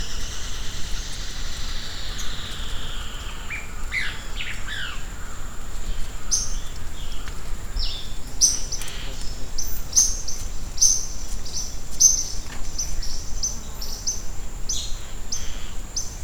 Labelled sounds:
Brownish Elaenia (Elaenia pelzelni)
- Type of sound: song
- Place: Isla Riberalta, Beni, BO, Bolivia
- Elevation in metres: 150
- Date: 2005-11-14 08:32
- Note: Habitat: A few mid-stature trees in tall Cecropia woodland. Weather: Clear, humid. Perch height: 10m. Distance to observer: 5m. Id-ed by: Voice; not seen. Sex of main vocalizer: ?. Number vocalizing: 1